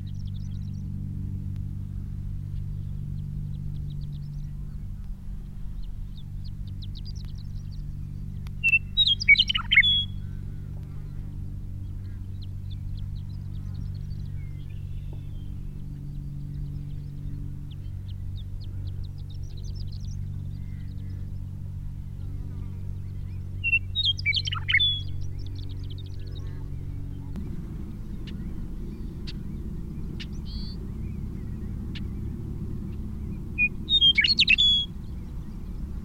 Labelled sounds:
Western Meadowlark (Sturnella neglecta)
- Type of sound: song